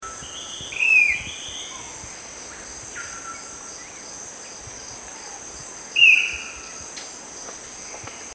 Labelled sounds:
Ocellated Woodcreeper (Xiphorhynchus ocellatus)
- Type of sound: call
- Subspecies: beauperthuysii
- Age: adult
- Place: Cirandeira Bela, Manacapuru, Amazonas, Brazil
- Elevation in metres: 20
- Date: 2020-07-23 07:00